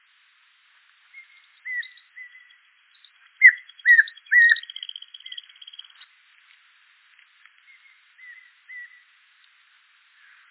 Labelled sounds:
Tawny Antpitta (Grallaria quitensis)
- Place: Pifo (near Mulauco), Distrito Metropolitano de Quito, Pichincha, Ecuador
- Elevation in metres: 3600
- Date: 2021-09-19 08:30